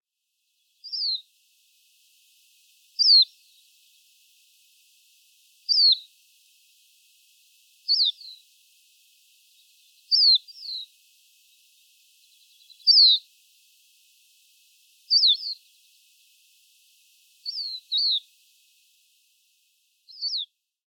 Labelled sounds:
Red-capped Lark (Calandrella cinerea)
- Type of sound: call
- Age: adult
- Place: JB Marks Local Municipality, Southern DC, North West, South Africa
- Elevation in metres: 1400
- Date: 2020-07-25 08:00
- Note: Foraging along gravel road